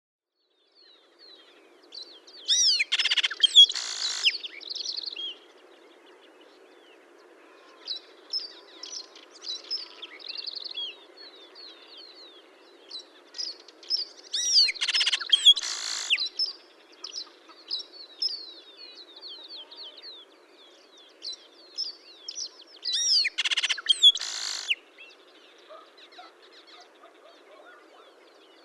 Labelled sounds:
Austral Blackbird (Curaeus curaeus)